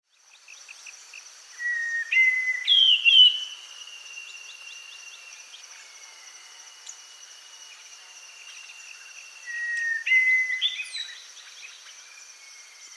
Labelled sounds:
Miombo Rock Thrush (Monticola angolensis)
- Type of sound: song
- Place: Chintumukulu Conservancy, Muchinga Province, Zambia
- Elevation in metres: 1400
- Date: 2020-12-10 00:00